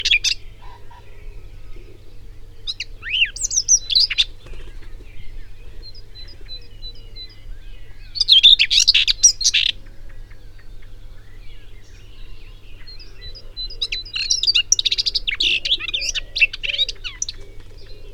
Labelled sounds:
Common Whitethroat (Curruca communis)
- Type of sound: song
- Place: Ryedale District (near Helperthorpe), North Yorkshire, England, United Kingdom
- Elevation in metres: 80
- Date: 2009-05-16 04:43